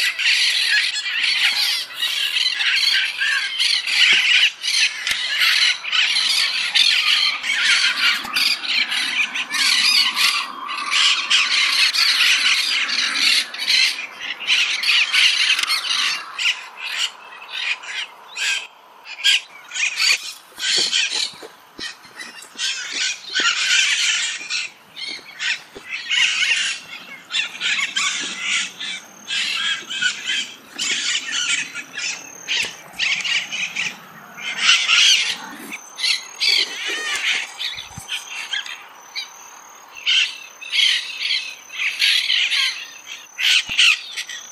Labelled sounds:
Blue-crowned Parakeet (Thectocercus acuticaudatus)
- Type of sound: song